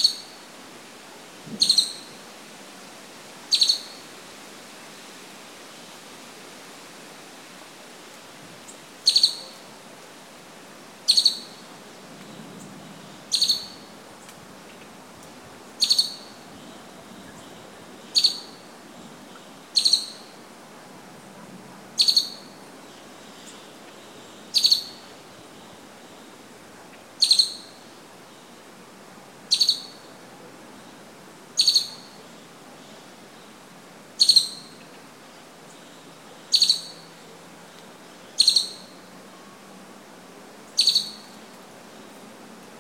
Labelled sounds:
Great-tailed Grackle (Quiscalus mexicanus)
- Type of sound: call